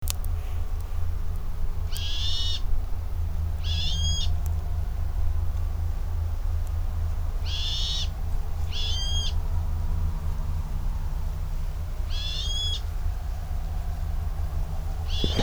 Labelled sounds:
Water Rail (Rallus aquaticus)
- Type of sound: alarm call, call
- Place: Spišská Teplica, Poprad, Prešovský kraj, Slovakia
- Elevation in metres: 5
- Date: 2018-10-29 11:30
- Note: The bird was calling from shallow water in reed. I suppose It was the Water Rail, but I am not sure, please confirm or disprove my determination